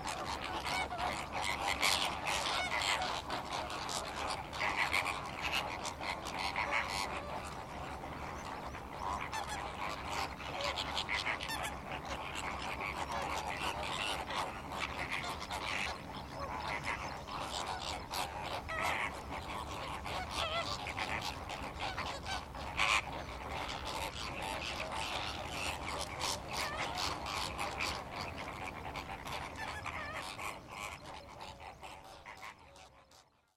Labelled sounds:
Greater Flamingo (Phoenicopterus roseus)
- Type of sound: call